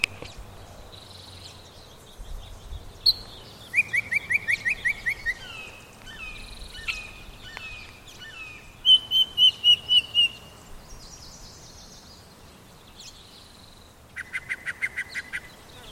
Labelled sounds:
Yellow-breasted Chat (Icteria virens)
- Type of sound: song
- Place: Redlands, San Bernardino County, California, United States
- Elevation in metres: 440
- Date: 2015-06-03 10:08
- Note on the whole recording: Bird not seen when recording taken, only heard. Location of recording was within 80 feet of San Timoteo Creek, adjacent to the maintenance road. No modifications to recording other than to convert to mp3. Recording taken on Olympus LS10 with built-in mikes. Bird seen shortly after recording concluded for confirmation of id